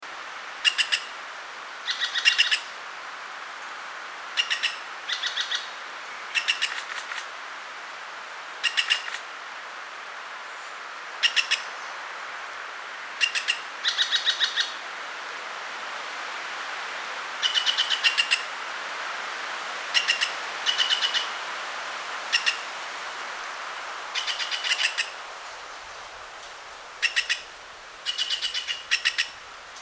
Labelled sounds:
Tufted Jay (Cyanocorax dickeyi)
- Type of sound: call
- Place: Reserva de la Chara Pinta (Tufted Jay Preserve), Sinaloa, Mexico
- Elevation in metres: 2200
- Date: 2015-04-12 11:18